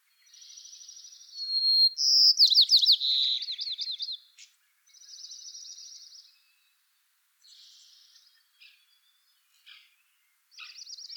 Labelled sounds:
White-crowned Sparrow (Zonotrichia leucophrys)
- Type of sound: song
- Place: Rattlesnake Lake, North Bend, King County, Washington, United States
- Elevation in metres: 280
- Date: 2015-04-16 7:53
- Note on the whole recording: Coniferous forests of hemlocks, douglas firs and others. The bird was 5 meters or less away from me. On edge of trail and in dense vegetation. at edge of parking lot near the lake. At edge of parking lot beside lake